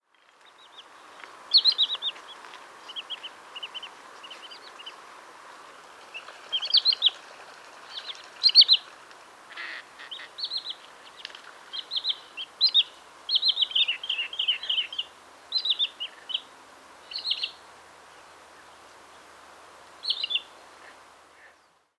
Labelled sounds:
Wood Sandpiper (Tringa glareola)
- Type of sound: call
- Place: Aardlapalu, Kastre Rural Municipality, Tartu maakond, Estonia
- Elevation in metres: 30
- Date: 2022-08-08 07:00